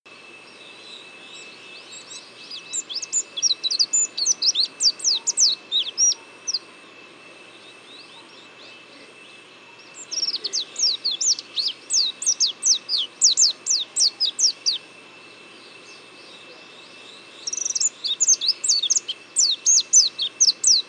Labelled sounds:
Lowland White-eye (Zosterops meyeni)
- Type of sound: song
- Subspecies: batanis
- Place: Orchid Island, Taiwan
- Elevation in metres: 40
- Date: 2020-04-18 06:30